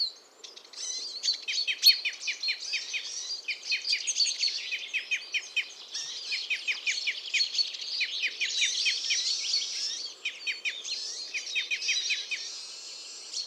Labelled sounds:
Red Crossbill (Loxia curvirostra)